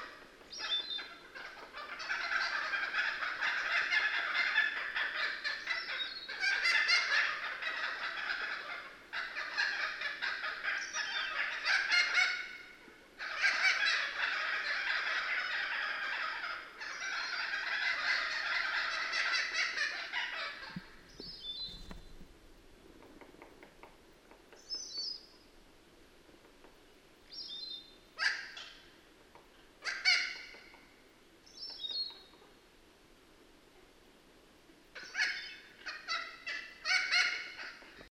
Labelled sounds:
Russet Nightingale-Thrush (Catharus occidentalis)
- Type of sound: song